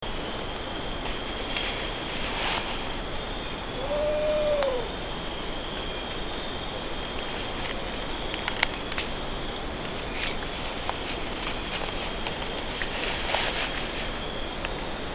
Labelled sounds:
Tawny-browed Owl (Pulsatrix koeniswaldiana)
- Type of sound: call
- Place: Rancho Pica Pau, Ubatuba, SP, Brazil
- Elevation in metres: 26
- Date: 2010-07-05 22:00
- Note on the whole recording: Single calls